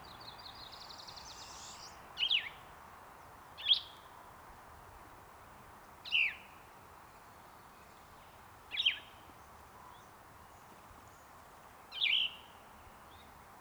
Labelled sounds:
Plumbeous Vireo (Vireo plumbeus)
- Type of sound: song